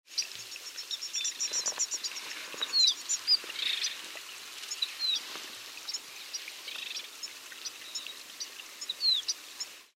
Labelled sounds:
Rufous-necked Snowfinch (Pyrgilauda ruficollis)